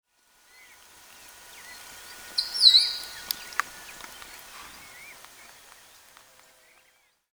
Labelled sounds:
Spot-tailed Nightjar (Hydropsalis maculicaudus)
- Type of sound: canto
- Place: Reserva da SAVE, Brazil
- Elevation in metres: 760
- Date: 2019-10-09 17:55